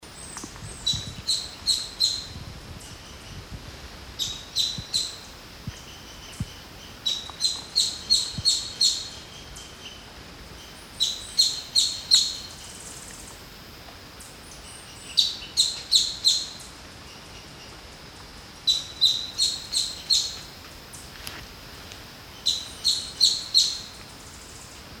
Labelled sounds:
Streak-capped Treehunter (Thripadectes virgaticeps)
- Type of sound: song
- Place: Pichincha: Amagusa, Mashpi, Ecuador
- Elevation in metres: 1240
- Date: 2021-04-26 09:53